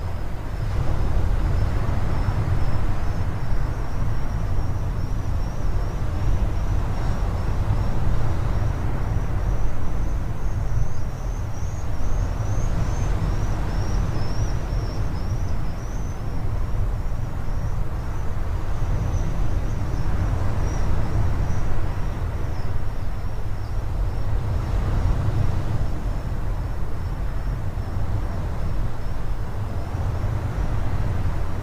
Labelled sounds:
White-rumped Swift (Apus caffer)